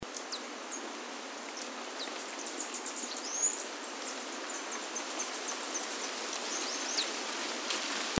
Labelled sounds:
Ruby-topaz Hummingbird (Chrysolampis mosquitus)
- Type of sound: call
- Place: Hato Pinero, Laguna Grande, Cojedes, Venezuela
- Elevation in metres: 80
- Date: 2008-01-28 09:30
- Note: A cluster of hummingbirds around a purple-flowering Bignoniaceae-type tree (6-10m tall). The three rich 'tew' notes are of this species. A subadult male